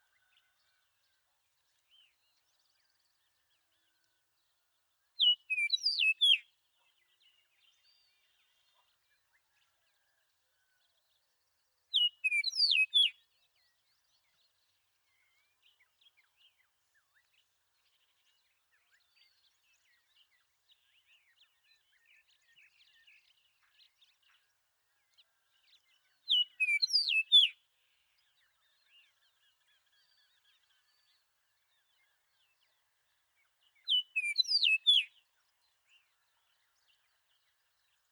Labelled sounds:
Eastern Meadowlark (Sturnella magna)
- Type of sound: song